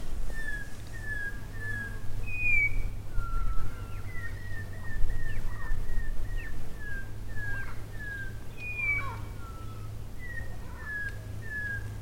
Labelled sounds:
Orange-backed Troupial (Icterus croconotus)
- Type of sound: song
- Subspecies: strictifrons
- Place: Parque Nacional Teniente Enciso, Boqueron, Paraguay
- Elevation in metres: 260
- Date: 2016-09-14 07:30